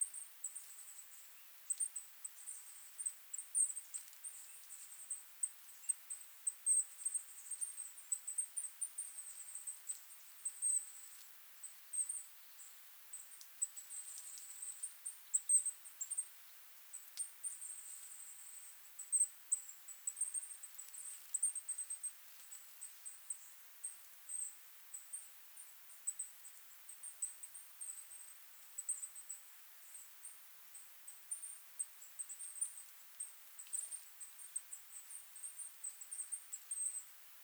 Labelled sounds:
Golden-crowned Kinglet (Regulus satrapa)
- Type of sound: call